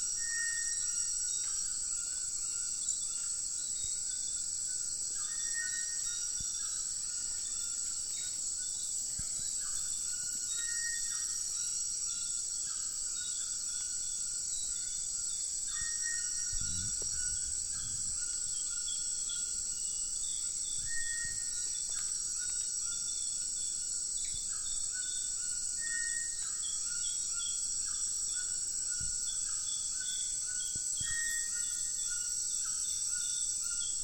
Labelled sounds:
Cinereous Tinamou (Crypturellus cinereus)
- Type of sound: song